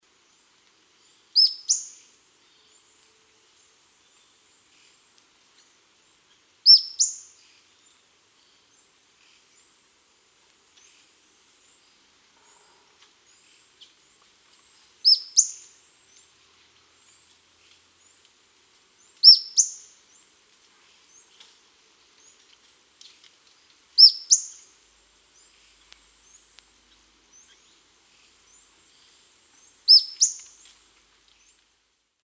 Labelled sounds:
Yellow-olive Flatbill (Tolmomyias sulphurescens)
- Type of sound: call
- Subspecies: mixtus
- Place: Serra dos Carajás. Rio Parauapebas, Brazil
- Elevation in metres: 160
- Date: 2002-01-31 10:46
- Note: várzea / transitional forest